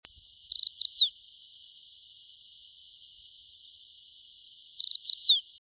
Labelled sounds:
Band-tailed Sierra Finch (Porphyrospiza alaudina)
- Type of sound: song
- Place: 130 km se La Paz on Oruro Hwy., Bolivia
- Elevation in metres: 3880
- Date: 2001-02-17 11:00